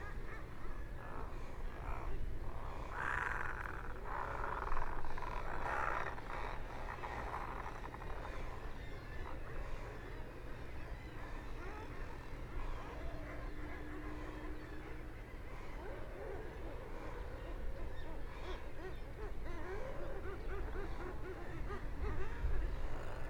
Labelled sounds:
Razorbill (Alca torda)
- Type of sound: call, flight call
- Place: Bempton, East Riding of Yorkshire, England, United Kingdom
- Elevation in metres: 50
- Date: 2016-04-10 08:12